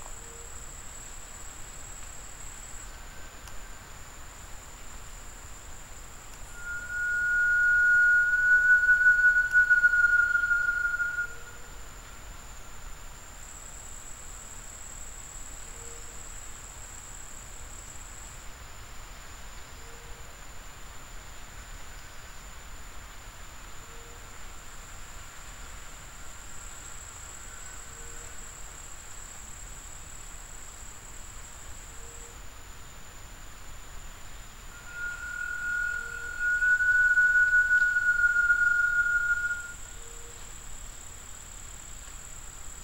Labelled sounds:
Brazilian Tinamou (Crypturellus strigulosus)
- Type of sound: song